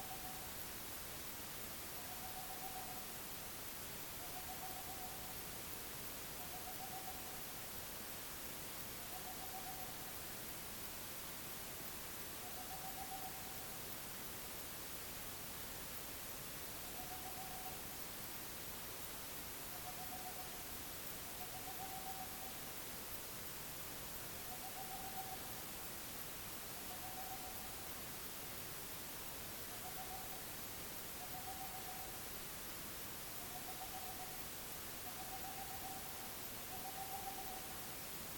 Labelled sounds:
Boreal Owl (Aegolius funereus)